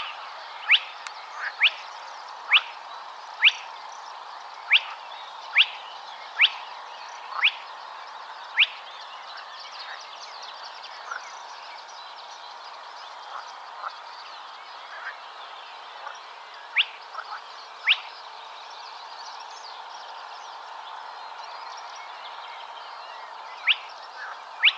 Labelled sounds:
Spotted Crake (Porzana porzana)
- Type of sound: song